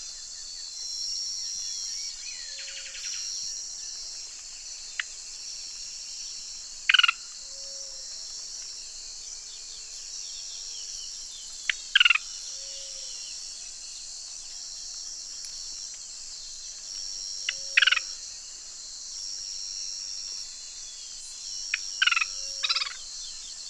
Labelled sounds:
Rusty-fronted Tody-Flycatcher (Poecilotriccus latirostris)
- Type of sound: song